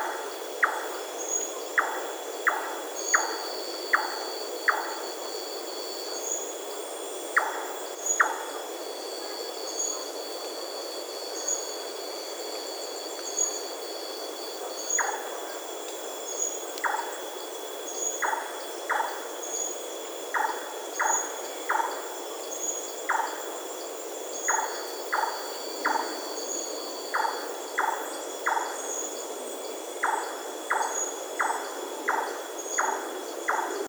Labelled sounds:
Large-tailed Nightjar (Caprimulgus macrurus)
- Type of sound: song